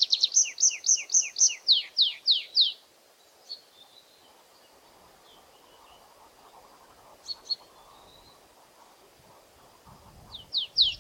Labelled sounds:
Semicollared Flycatcher (Ficedula semitorquata)
- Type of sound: song